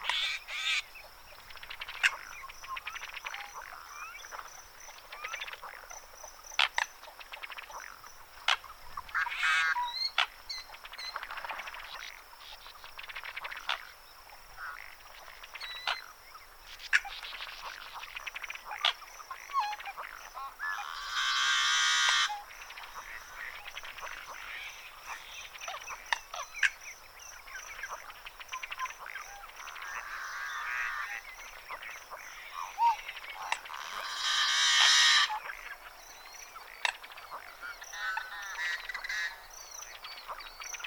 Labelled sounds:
Yellow-headed Blackbird (Xanthocephalus xanthocephalus)
- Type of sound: song